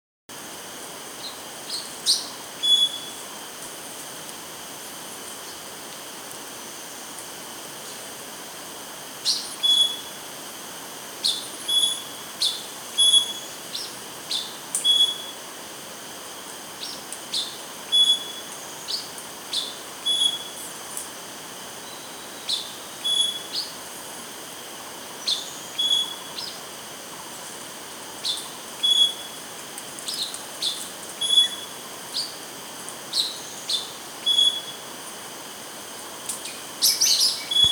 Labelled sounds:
Black Bulbul (Hypsipetes leucocephalus)
- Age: adult
- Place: Zhuoxi Township, Hualien County, Taiwan
- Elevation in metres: 600
- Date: 2023-03-29 11:30